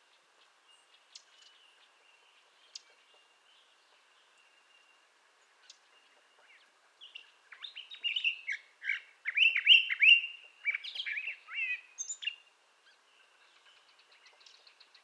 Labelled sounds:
Curve-billed Thrasher (Toxostoma curvirostre)
- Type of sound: song